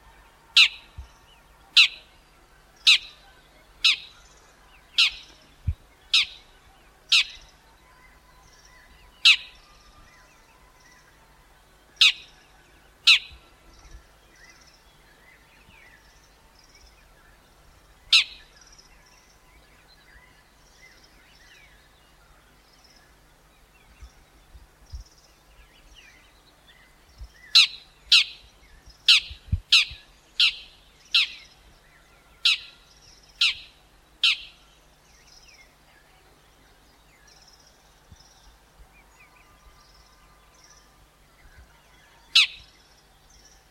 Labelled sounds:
Grey-backed Shrike (Lanius tephronotus)
- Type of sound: call
- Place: Qinghai; Nanqian Forest, China
- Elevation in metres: 3600
- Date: 2005-06-12
- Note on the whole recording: Previously published on AVoCet as AV4229. Certainty: seen. ID determined by: 100%. GPS: Threatened Birds of Asia. Habitat: calling from exposed perch